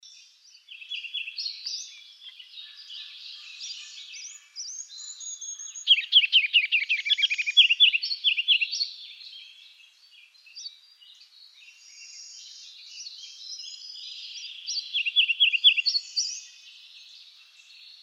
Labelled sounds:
Ruby-crowned Kinglet (Corthylio calendula)
- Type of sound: song
- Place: Tyhee Lake Provincial Park, near Telkwa, British Columbia, Canada
- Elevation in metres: 500
- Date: 2014-06-22 06:03
- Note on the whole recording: Individual No 2 recorded today; singing while foraging high in a conifer